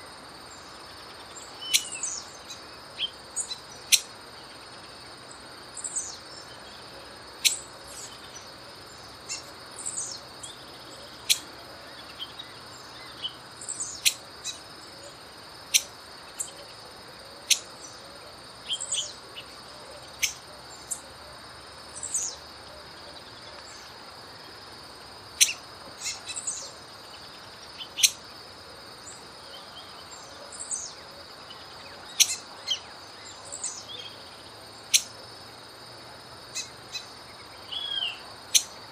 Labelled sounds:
Black-faced Tanager (Schistochlamys melanopis)
- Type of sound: alarm call